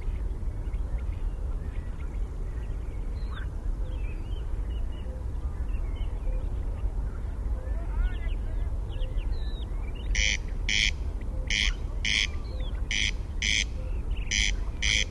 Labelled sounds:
Corn Crake (Crex crex)
- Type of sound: song